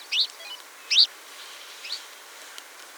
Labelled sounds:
Richard's Pipit (Anthus richardi)
- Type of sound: call, flight call, "duit" call
- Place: Slyudyansky District, Irkutskaya oblast', Russian Federation
- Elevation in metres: 460
- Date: 2019-06-19 06:00